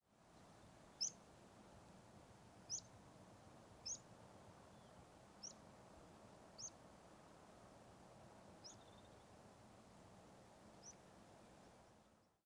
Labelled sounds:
Water Pipit (Anthus spinoletta)
- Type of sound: flight call
- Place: Lixa do Alvão, Vila Pouca de Aguiar, Vila Real, Portugal
- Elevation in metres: 850
- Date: 2021-11-11 08:30